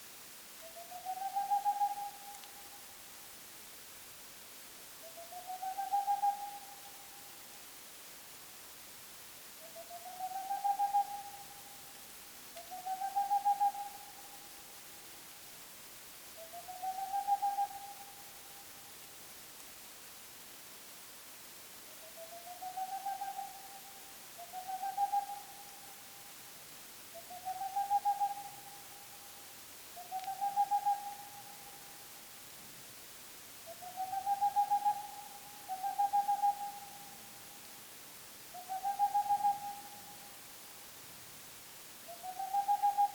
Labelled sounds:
Boreal Owl (Aegolius funereus)